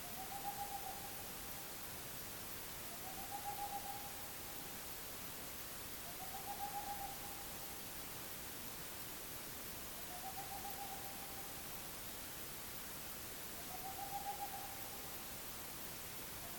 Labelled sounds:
Boreal Owl (Aegolius funereus)